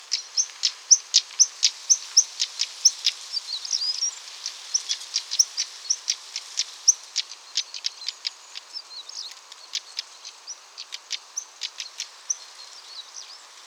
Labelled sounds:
European Stonechat (Saxicola rubicola)
- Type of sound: flight call, song
- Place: Forêt Domaniale des Trois Pignons (near Arbonne-la-Forêt), Seine-et-Marne, Île-de-France, France
- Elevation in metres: 70
- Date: 2020-02-22 07:30